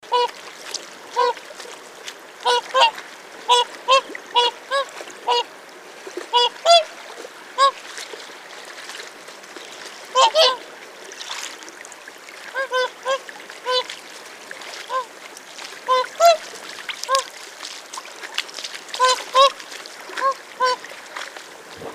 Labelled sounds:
Whooper Swan (Cygnus cygnus)
- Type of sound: call
- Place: Mývatn, Iceland
- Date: 2010-06-03 21:00
- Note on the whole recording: calls of small flock on lake